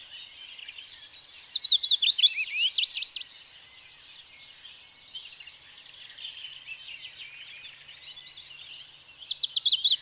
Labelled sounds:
Willow Warbler (Phylloscopus trochilus)
- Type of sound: song
- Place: La Cerlangue, Seine-Maritime, Normandie, France
- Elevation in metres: 0
- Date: 2019-04-23 07:30
- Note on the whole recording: TascamDR05 and Wildtronics parabole